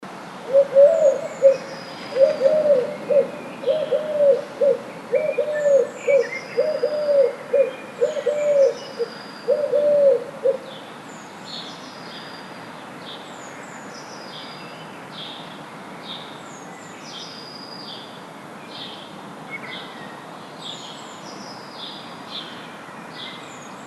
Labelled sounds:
Eurasian Collared Dove (Streptopelia decaocto)
- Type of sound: call, flight call
- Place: Augsburg, Vogelmauer 13, Germany
- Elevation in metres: 480
- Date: 2015-04-05
- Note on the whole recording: "nest-call & flight call" -- in neighbours garden -- sound was trapped